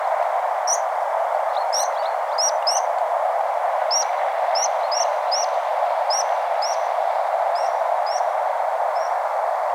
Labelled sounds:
Water Pipit (Anthus spinoletta)
- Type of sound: flight call
- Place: Rognonas, Bouches-du-Rhône, Provence-Alpes-Côte d'Azur, France
- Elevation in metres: 20
- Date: 2020-12-07 16:30